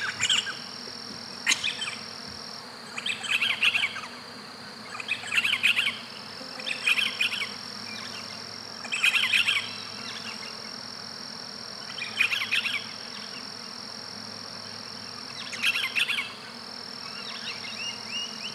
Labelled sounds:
Eastern Rosella (Platycercus eximius)
- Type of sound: call